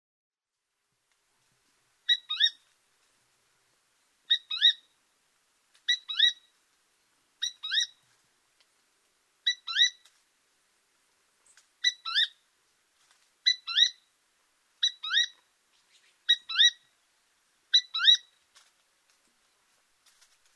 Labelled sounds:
Rufous Spinetail (Synallaxis unirufa)